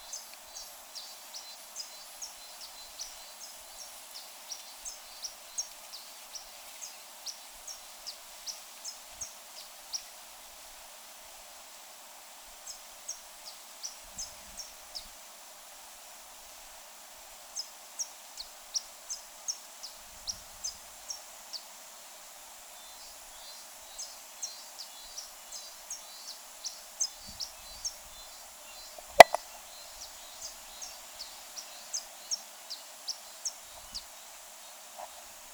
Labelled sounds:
White-vented Violetear (Colibri serrirostris)
- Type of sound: song